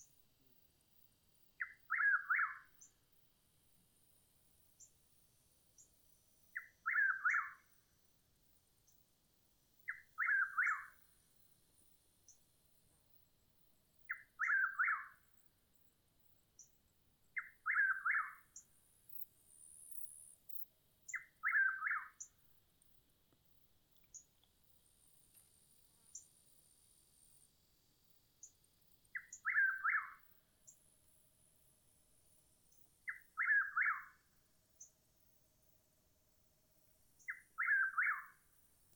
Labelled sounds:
Chuck-will's-widow (Antrostomus carolinensis)
- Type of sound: song